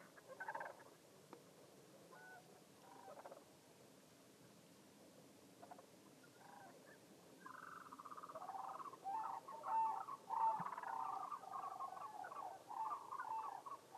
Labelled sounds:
Sandhill Crane (Antigone canadensis)
- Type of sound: call